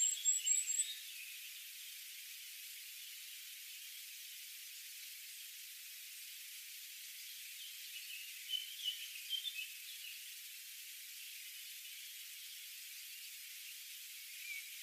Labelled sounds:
Common Firecrest (Regulus ignicapilla)